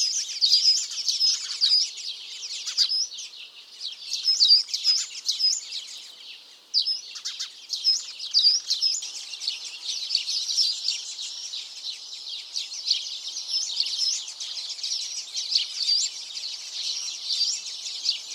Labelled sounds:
Spanish Sparrow (Passer hispaniolensis)